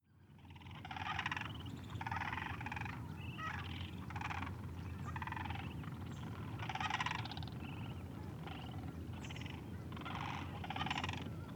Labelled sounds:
Sandhill Crane (Antigone canadensis)
- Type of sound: call
- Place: Merced National Wildlife Refuge, Merced County, California, United States
- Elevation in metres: 30
- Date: 2017-02-12 17:20
- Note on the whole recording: Again these were standing in the field with some flying off. About one hundred in flock